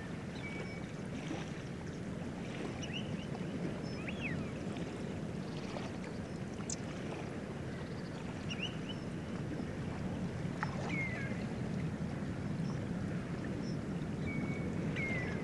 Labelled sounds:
Spotted Redshank (Tringa erythropus)
- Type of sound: flight call